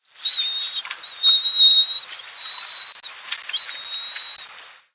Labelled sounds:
Caspian Tern (Hydroprogne caspia)
- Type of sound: call
- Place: Tuggerah Lake, New South Wales, Australia
- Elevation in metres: 0
- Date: 2015-10-01 16:00